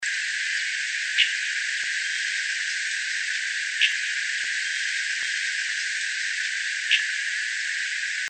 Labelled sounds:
Amazon Kingfisher (Chloroceryle amazona)
- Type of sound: call
- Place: Reserva Ecológica Costanera Norte, RECN, Argentina
- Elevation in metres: 10
- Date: 2016-06-17 16:00